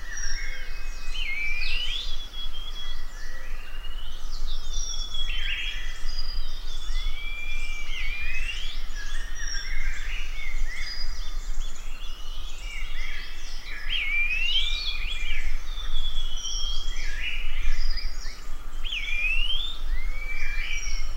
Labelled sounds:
Blue-winged Laughingthrush (Trochalopteron squamatum)
- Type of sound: call